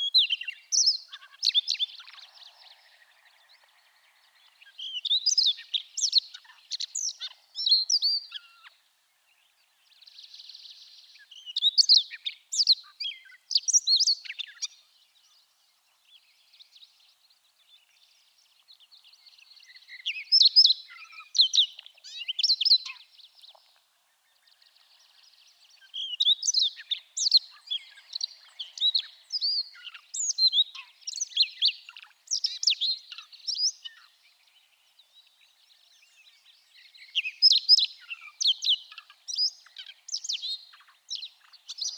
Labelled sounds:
Siberian Rubythroat (Calliope calliope)
- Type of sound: song